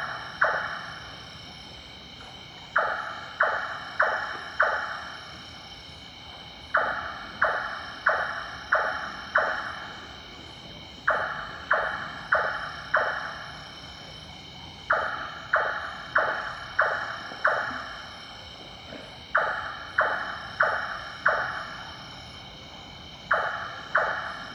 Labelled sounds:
Large-tailed Nightjar (Caprimulgus macrurus)
- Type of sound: song